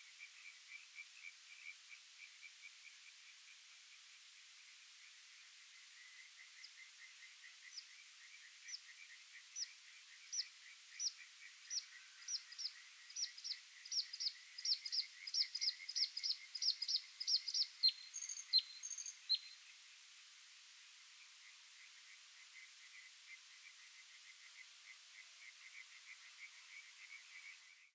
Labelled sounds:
Bluethroat (Luscinia svecica)
- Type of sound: song